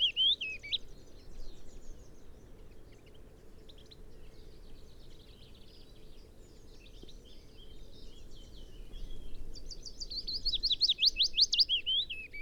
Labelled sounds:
Willow Warbler (Phylloscopus trochilus)
- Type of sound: song